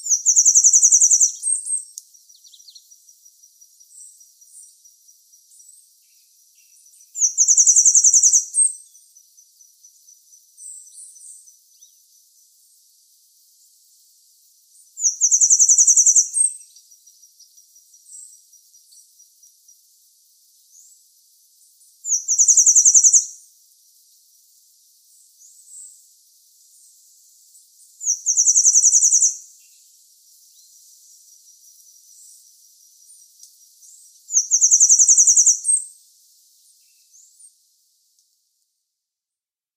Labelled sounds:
Temminck's Seedeater (Sporophila falcirostris)
- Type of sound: song